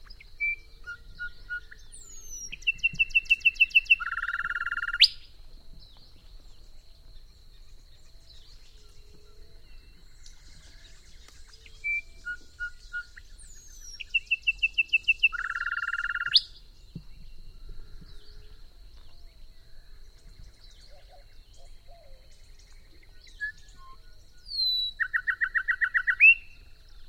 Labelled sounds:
Banded Wren (Thryophilus pleurostictus)
- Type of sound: song
- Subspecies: nisorius
- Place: Maninalcingo. entre Ahuehuetltlan y Piaxtla, Puebla, Mexico
- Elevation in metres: 1500
- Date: 2016-08-12 08:30